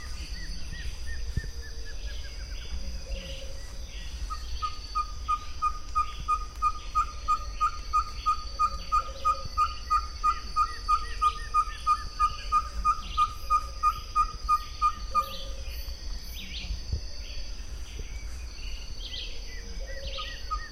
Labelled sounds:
Ferruginous Pygmy Owl (Glaucidium brasilianum)
- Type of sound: song